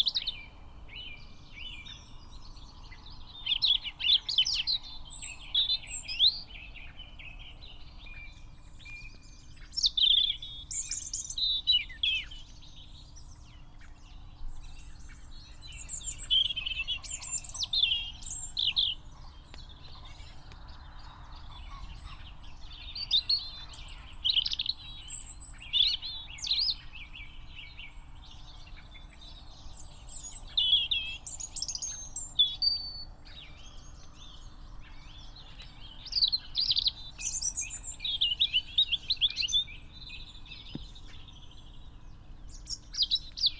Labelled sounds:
European Robin (Erithacus rubecula)
- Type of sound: song